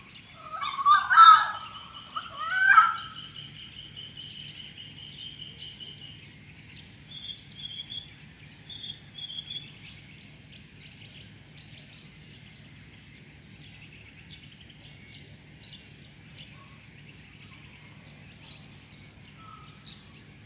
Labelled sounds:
Orange-footed Scrubfowl (Megapodius reinwardt)
- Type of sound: song
- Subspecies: tumulus
- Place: Charles Darwin University, Darwin Municipality, Northern Territory, Australia
- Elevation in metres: 10
- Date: 2021-06-08 06:21